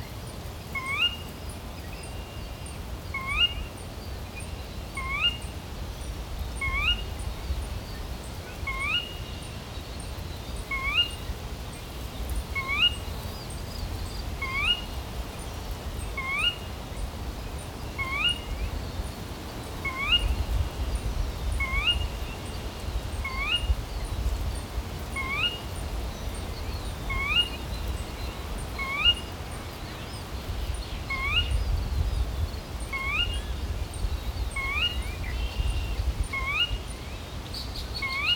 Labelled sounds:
Sora (Porzana carolina)
- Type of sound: song